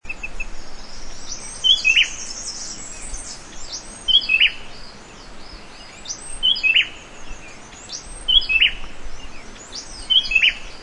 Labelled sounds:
Grey-breasted Wood Wren (Henicorhina leucophrys)
- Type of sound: song
- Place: Mindo, Pichincha, Ecuador
- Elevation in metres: 1200
- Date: 2011-04-18 06:04
- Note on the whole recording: extended cut of monotonous short song